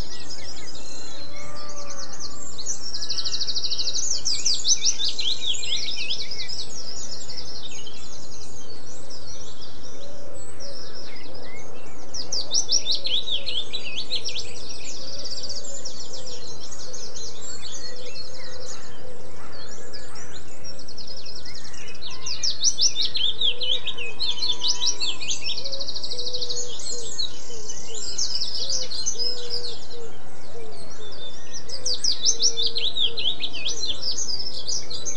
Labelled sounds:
Willow Warbler (Phylloscopus trochilus)
- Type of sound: song